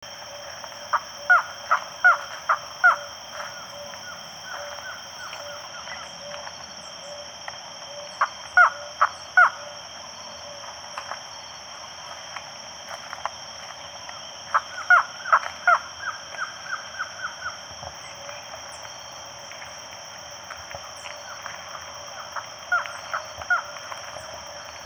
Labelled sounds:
Manu Antbird (Cercomacra manu)
- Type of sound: song
- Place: Barrolândia, Barrolândia, Tocantins, Brazil
- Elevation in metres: 360
- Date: 2019-02-25 05:30
- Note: FCF 2661